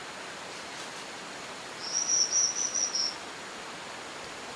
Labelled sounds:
Neotropical Palm Swift (Tachornis squamata)
- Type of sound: flight call, song
- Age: adult
- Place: Santa Rita do Novo Destino, Goiás, Chácara Jayrson, Brazil
- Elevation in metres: 500
- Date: 2022-04-28 6:32